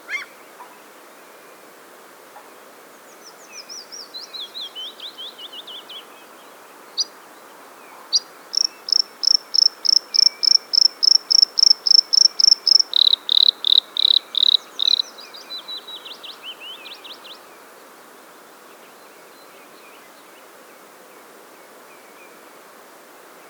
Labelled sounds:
Bluethroat (Luscinia svecica)
- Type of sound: song